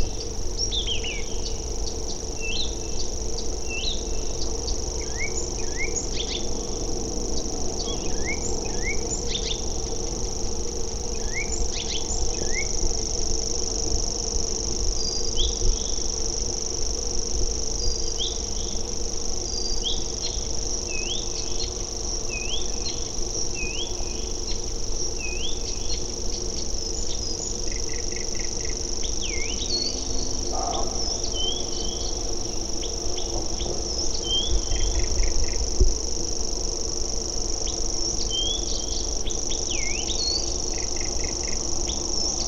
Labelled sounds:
Common Grasshopper Warbler (Locustella naevia)
- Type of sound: song